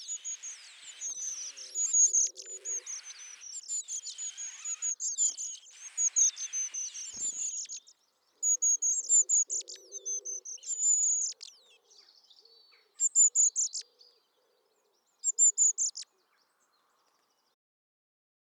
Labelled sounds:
Long-tailed Tit (Aegithalos caudatus)